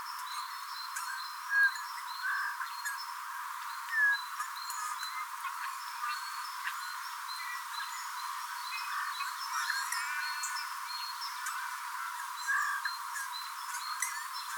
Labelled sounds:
Eurasian Bullfinch (Pyrrhula pyrrhula)
- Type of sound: song